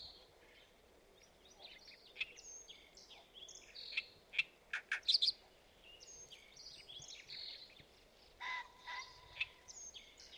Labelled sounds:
Oriental Reed Warbler (Acrocephalus orientalis)
- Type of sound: song